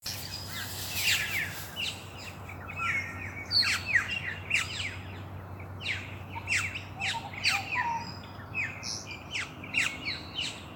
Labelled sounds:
Australasian Figbird (Sphecotheres vieilloti)
- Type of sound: song
- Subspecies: vieilloti
- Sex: female, male
- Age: adult
- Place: Aspley, Brisbane City, Queensland, Australia
- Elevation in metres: 30
- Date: 2020-04-17 06:01
- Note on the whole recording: flock gathering in tree next to roost site and calling together before spreading out and foraging